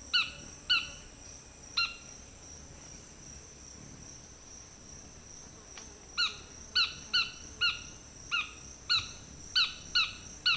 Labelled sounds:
Saffron-crested Tyrant-Manakin (Neopelma chrysocephalum)